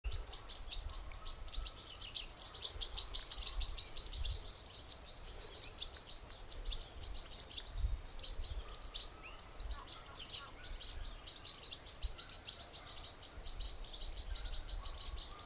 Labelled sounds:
European Goldfinch (Carduelis carduelis)
- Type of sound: begging call
- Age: juvenile
- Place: linares de la sierra, huelva, andalucía, Spain
- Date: 2017-05-04
- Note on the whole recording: El hábitat es un bosque serrano de tipo atlántico, algo poco frecuente en estas latitudes, con roble melojo, quejigo y plantaciones de castaño. El sotobosque está compuesto de helechos y toda una rica comunidad de matorral mediterráneo